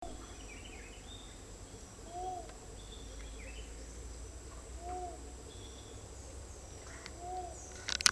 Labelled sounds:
Grey-headed Dove (Leptotila plumbeiceps)
- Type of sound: song
- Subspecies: plumbeiceps
- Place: EcoFinca Luna del Puente, Santa Cruz de Yojoa, Cortés, Honduras
- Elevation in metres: 650
- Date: 2016-08-07 07:00